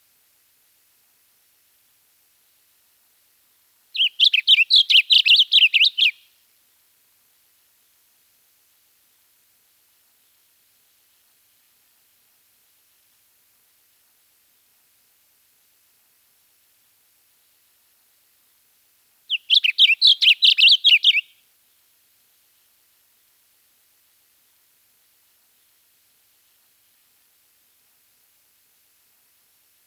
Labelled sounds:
Blue Grosbeak (Passerina caerulea)
- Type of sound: song